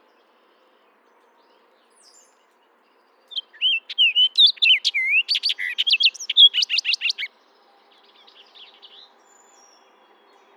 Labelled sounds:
Orchard Oriole (Icterus spurius)
- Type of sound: song